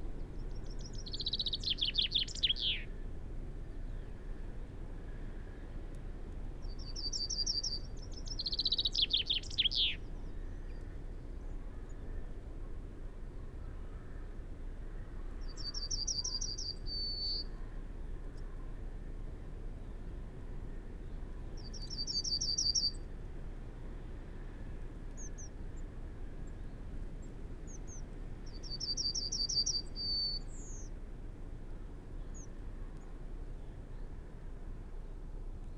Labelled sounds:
Common Chaffinch (Fringilla coelebs)
- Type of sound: song